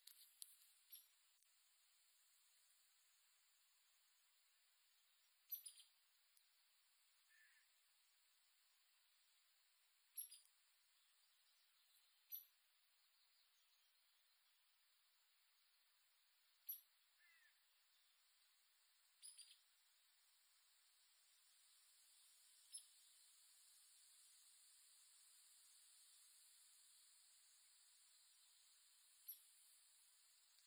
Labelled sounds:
Hairy Woodpecker (Leuconotopicus villosus)
- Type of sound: call
- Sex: female
- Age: adult
- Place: Lamoille, Elko County, Nevada, United States
- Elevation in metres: 1900
- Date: 2022-07-14 08:00
- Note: calls being made near nest site, eventually bird seen delivering food to very young fledglings nearby